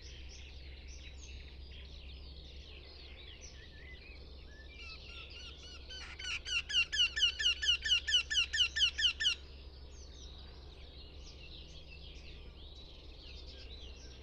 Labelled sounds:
Eurasian Wryneck (Jynx torquilla)
- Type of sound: song